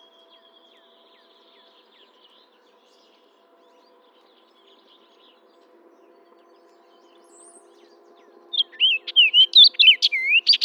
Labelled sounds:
Orchard Oriole (Icterus spurius)
- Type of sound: song